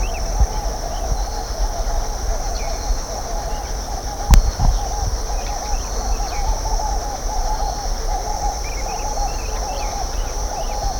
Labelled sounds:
Blue-cheeked Bee-eater (Merops persicus)
- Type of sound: call
- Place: Lamin, Gambia
- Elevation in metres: 17
- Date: 1995-11-19